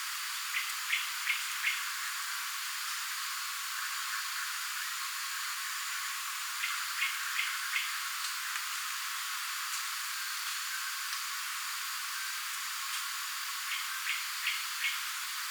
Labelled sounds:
Green-backed Camaroptera (Camaroptera brachyura)
- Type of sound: song
- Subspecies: pileata
- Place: Unguja Ukuu (western part of Jozani NP_rarely visited_includes birds from just outside the forest), Tanzania
- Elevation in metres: 35
- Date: 2021-01-25 07:31